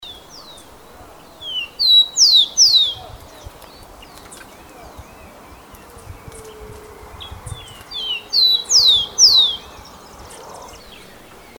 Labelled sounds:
Rufous-collared Sparrow (Zonotrichia capensis)
- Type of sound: song
- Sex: male
- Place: Las Cumbres, Maldonado, Uruguay
- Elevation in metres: 60
- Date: 2011-12-01 10:00